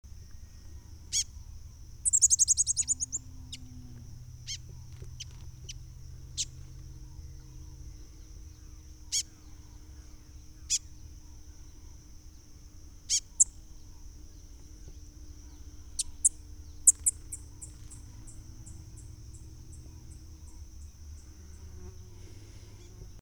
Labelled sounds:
Guira Tanager (Hemithraupis guira)
- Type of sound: call, song
- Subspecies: guira
- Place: Guaraí, Tocantins, Brazil
- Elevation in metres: 260
- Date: 2002-02-05 07:27
- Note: Balneário Havaí. Cerrado. Pair vocalizing. These are Calls A and B in our DVD-ROM 'Birds of Brazil'